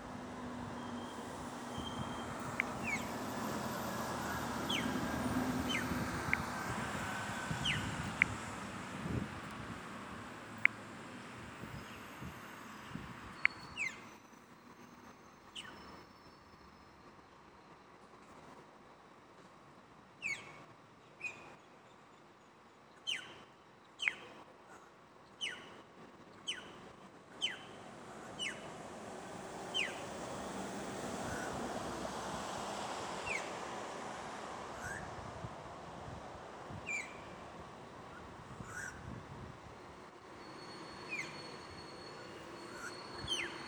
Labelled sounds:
Australasian Figbird (Sphecotheres vieilloti)
- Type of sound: song